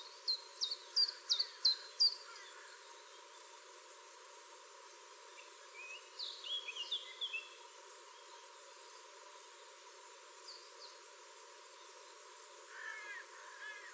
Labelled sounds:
Eurasian Blackcap (Sylvia atricapilla)
- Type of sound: song